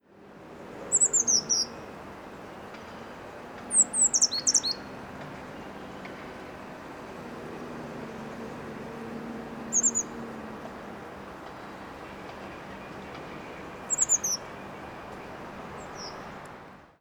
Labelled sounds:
African Blue Tit (Cyanistes teneriffae)
- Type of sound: call, song
- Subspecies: ultramarinus
- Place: Bizerte North, Bizerte, Tunisia
- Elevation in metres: 0
- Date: 2016-02-02 11:00